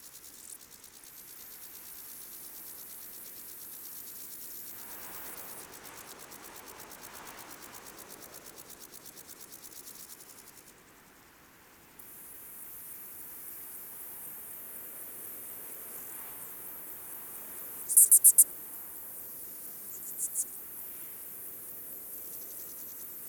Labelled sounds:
Mieg's Saddle Bush-cricket (Neocallicrania miegii)
- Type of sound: calling song